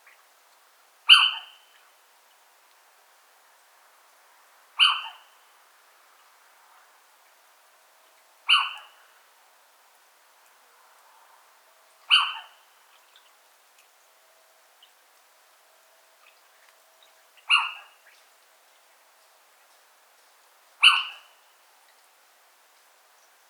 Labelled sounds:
Little Owl (Athene noctua)
- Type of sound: song